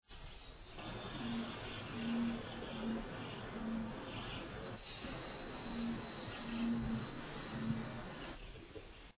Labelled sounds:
Red-ruffed Fruitcrow (Pyroderus scutatus)
- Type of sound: song
- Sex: male
- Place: Reserva Esmeralda, Guaraní, Misiónes, Argentina
- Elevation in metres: 400
- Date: 2004-11-27 11:00
- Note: Songs of a distant fruitcrow, after the rain stopped